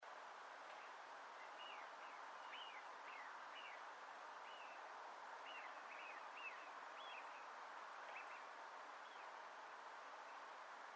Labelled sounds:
Eurasian Wigeon (Mareca penelope)
- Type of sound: nocturnal flight call
- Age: adult
- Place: U Joli. Nowacki W. (near Poznań), Poznań, Wielkopolskie, Poland
- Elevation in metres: 80
- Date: 2021-03-28 00:30